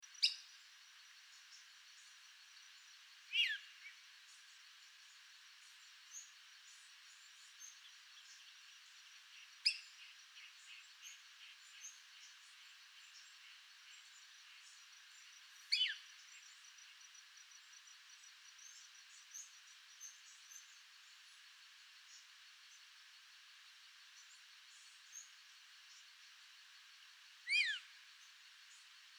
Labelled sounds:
Black-headed Grosbeak (Pheucticus melanocephalus)
- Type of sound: begging call, call, subsong
- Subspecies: melanocephalus
- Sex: male
- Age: juvenile
- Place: Portal, Arizona, United States
- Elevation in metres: 1400
- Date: 2022-08-16 18:58
- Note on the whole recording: not seen, various reasons to believe it is a juvenile with subcalls and subsong, also begging like calls, vesper calling and singing from an interior perch 10 m up in an Arizona Cypress, taking off at the end